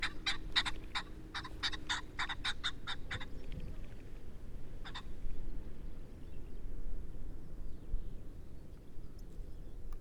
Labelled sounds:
Common Pheasant (Phasianus colchicus)
- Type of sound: call, flight call
- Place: Ryedale District (near West Heslerton), North Yorkshire, England, United Kingdom
- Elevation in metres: 160
- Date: 2017-04-21 06:40